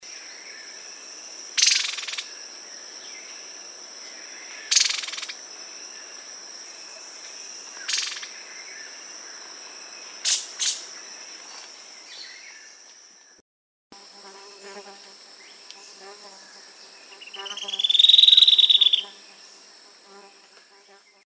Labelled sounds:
Scalloped Antbird (Myrmoderus ruficauda)
- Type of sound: call, song
- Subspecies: soror
- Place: Jaqueira Private Reserve, State of Pernambuco, Brazil
- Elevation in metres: 700
- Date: 2004-03-24 08:44
- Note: Montane forest. Calls by an unseen bird or birds and then a single song by a female. These are Calls A and C in our DVD-ROM 'Birds of Brazil'